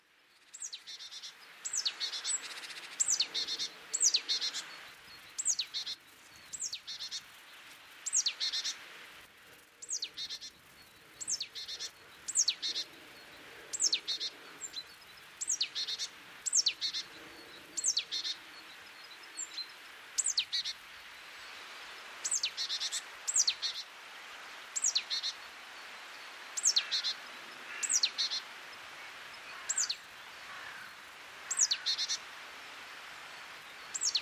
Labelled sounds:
Great Tit (Parus major)
- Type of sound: call
- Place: Hägendorf, Olten, Canton of Solothurn, Switzerland
- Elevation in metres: 500
- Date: 2015-04-03 15:13